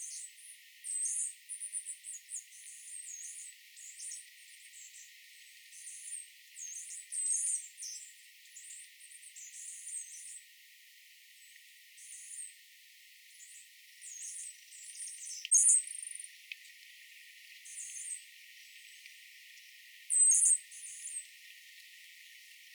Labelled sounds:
Uniform Finch (Haplospiza unicolor)
- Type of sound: song